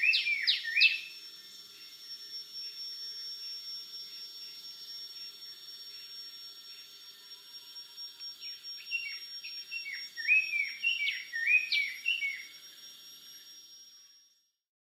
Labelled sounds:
Sooty-capped Babbler (Malacopteron affine)
- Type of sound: song